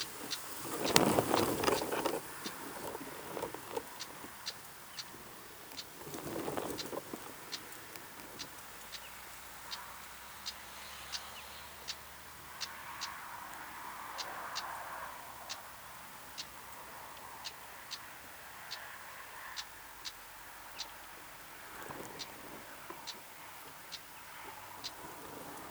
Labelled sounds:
Booted Warbler (Iduna caligata)